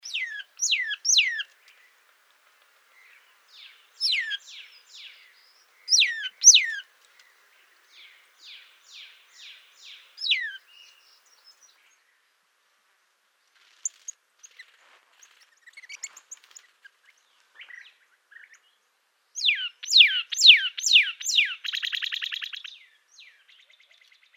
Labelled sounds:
Northern Cardinal (Cardinalis cardinalis)
- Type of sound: call, song
- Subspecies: superbus
- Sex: female
- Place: Silver Creek, Cave Creek Canyon, Cochise County, Arizona, United States
- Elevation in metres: 1500
- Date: 2015-05-02 07:57
- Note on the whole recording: two females counter-singing, then chasing (soft chase notes after 0:13), one resuming singing, then chasing again, then distant female song at end after gap